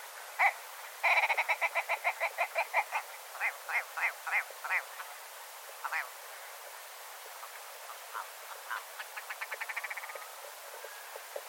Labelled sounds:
Willow Ptarmigan (Lagopus lagopus)
- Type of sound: call, song
- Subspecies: scotica
- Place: Highland, Scotland, United Kingdom
- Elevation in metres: 300
- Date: 2016-05-05 21:00
- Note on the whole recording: Lots of calling birds around me